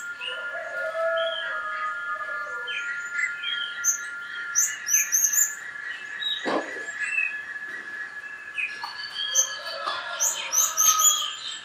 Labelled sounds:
Crowned Slaty Flycatcher (Griseotyrannus aurantioatrocristatus)
- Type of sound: song